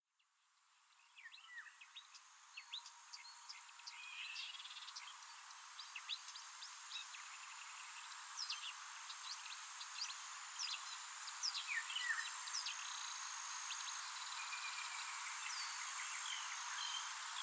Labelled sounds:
Marsh Warbler (Acrocephalus palustris)
- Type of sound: song
- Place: Vigonza, Provincia di Padova, Veneto, Italy
- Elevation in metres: 10
- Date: 2017-07-08 06:30